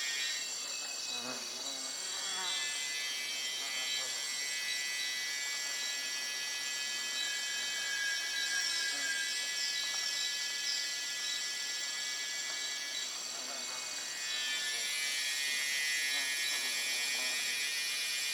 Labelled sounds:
Rail-babbler (Eupetes macrocerus)